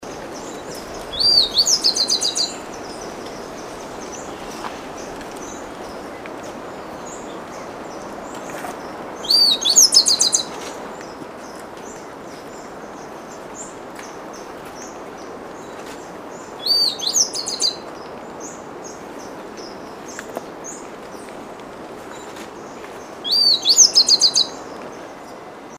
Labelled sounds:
Grey-eared Brushfinch (Atlapetes melanolaemus)
- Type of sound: song
- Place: Machu Picchu, Cuzco, Peru
- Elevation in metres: 2460
- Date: 2008-12-06 10:00